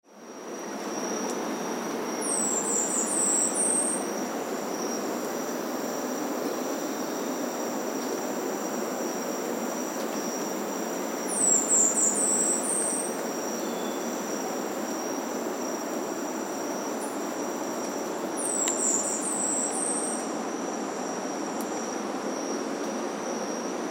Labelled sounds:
Orange-billed Sparrow (Arremon aurantiirostris)
- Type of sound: song
- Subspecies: spectabilis
- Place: Copalinga Lodge, Zamora, Zamora Chinchipe, Ecuador
- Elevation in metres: 950
- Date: 2014-04-25 17:45